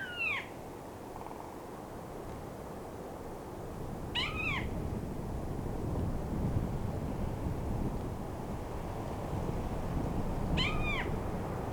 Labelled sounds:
Siberian Jay (Perisoreus infaustus)